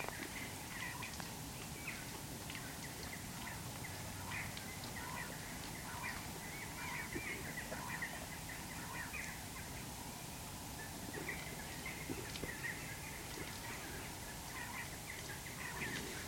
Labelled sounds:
Common Quail (Coturnix coturnix)
- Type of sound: song